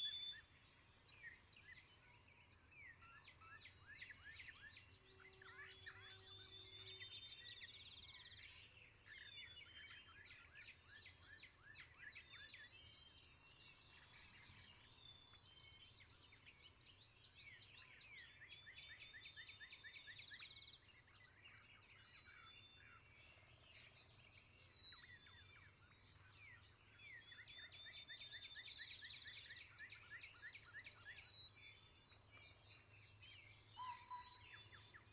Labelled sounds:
Blackpoll Warbler (Setophaga striata)